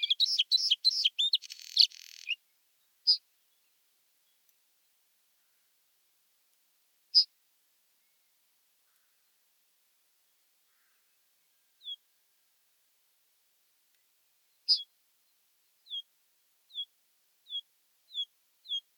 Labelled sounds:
Bluethroat (Luscinia svecica)
- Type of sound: song